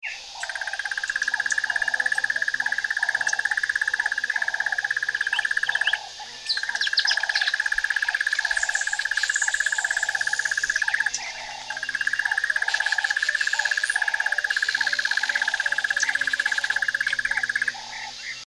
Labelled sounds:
Crested Barbet (Trachyphonus vaillantii)
- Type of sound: song
- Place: Masuku Lodge, Choma, Southern, Zambia
- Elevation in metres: 1200
- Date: 2022-10-22 08:00